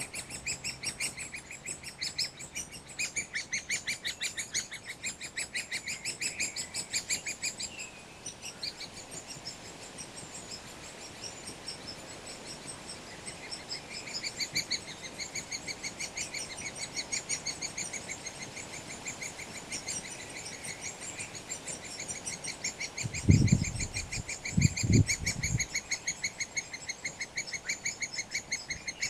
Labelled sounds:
Great Spotted Woodpecker (Dendrocopos major)